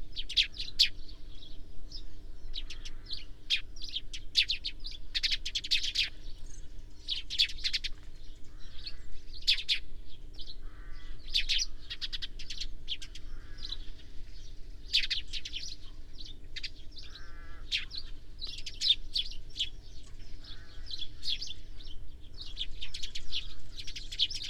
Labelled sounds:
Eurasian Tree Sparrow (Passer montanus)
- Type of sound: call